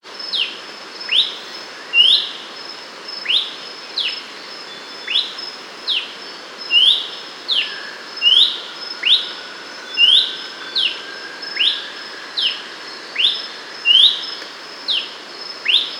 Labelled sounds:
Horsfield's Babbler (Malacocincla sepiaria)
- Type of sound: song
- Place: Poring Hot Springs, Sabah, Borneo, Malaysia
- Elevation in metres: 460
- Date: 2014-01-09 06:20